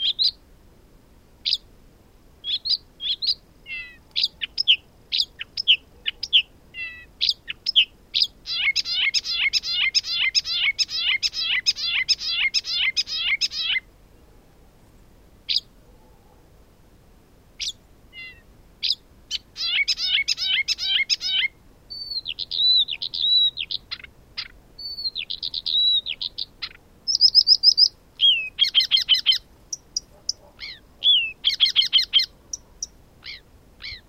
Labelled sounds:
Blyth's Reed Warbler (Acrocephalus dumetorum)
- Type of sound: song